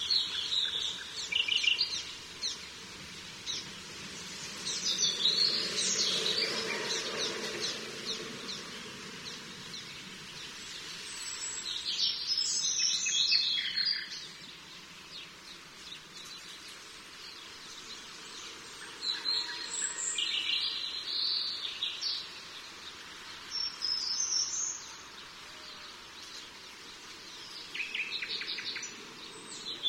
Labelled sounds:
African Reed Warbler (Acrocephalus baeticatus)
- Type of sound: song